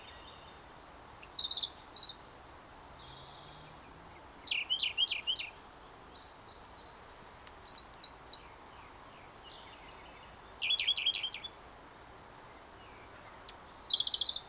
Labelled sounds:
Siberian Blue Robin (Larvivora cyane)
- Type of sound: song
- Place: Wolpyeong-dong area, West Daejeon, South Korea
- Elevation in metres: 50
- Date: 2017-05-01 08:30
- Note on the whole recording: Song of a passage bird, another can be heard in the background